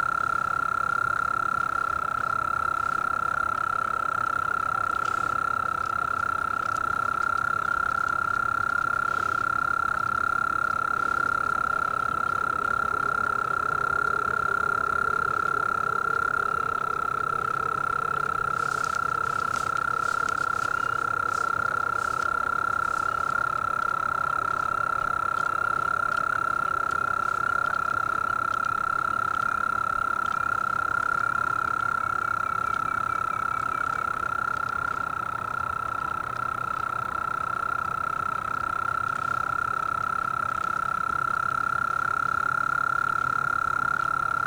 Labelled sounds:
European mole cricket (Gryllotalpa gryllotalpa)
- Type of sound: calling song